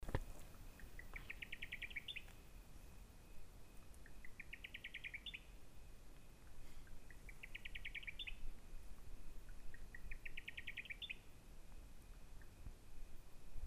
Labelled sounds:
Buff-collared Nightjar (Antrostomus ridgwayi)
- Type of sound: call
- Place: Warsaw Canyon-California Gulch, Santa Cruz, Arizona, United States
- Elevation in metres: 1100
- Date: 2016-05-10 19:30